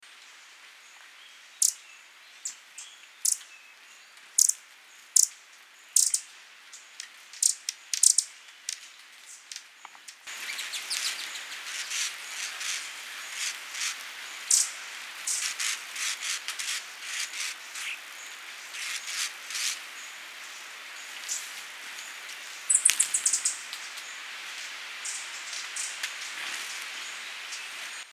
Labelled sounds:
Violet Sabrewing (Campylopterus hemileucurus)
- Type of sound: call
- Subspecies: mellitus
- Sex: male
- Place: Monteverde Cloudforest Reserve, Puntarenas, Costa Rica
- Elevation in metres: 1700
- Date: 2016-11-23 05:34